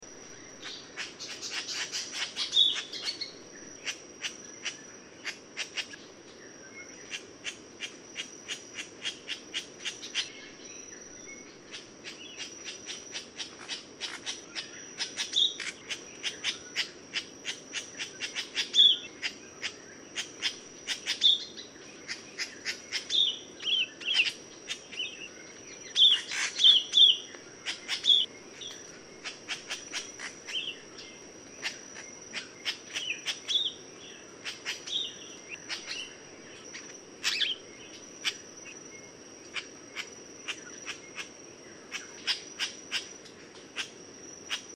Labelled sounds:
Fiji Shrikebill (Clytorhynchus vitiensis)
- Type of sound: call
- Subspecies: layardi
- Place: Vidawa Rainforest Hike, Vidawa, Taveuni, Fiji
- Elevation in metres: 600
- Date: 2012-06-18 08:48
- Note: The higher pitched calls uttered by a possible juvenile bird that fluttered its wings while begging for food from another bird that uttered the harsh warning calls (in reaction to us watching them). No plumage differences in the possible juvenile to the other bird seen.Recording equipment: Telinga Pro 7 stereo dat mic, sound devices 702